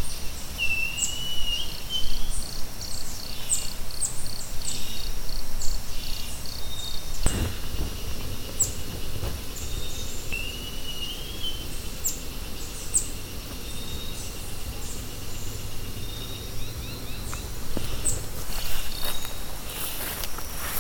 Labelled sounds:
Northern Schiffornis (Schiffornis veraepacis)
- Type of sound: song